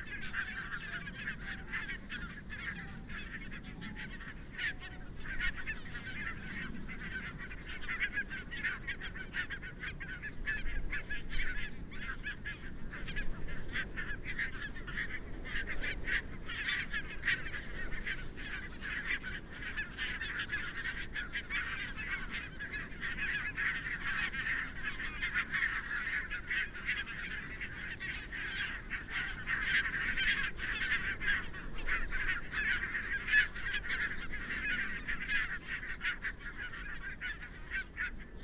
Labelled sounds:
Barnacle Goose (Branta leucopsis)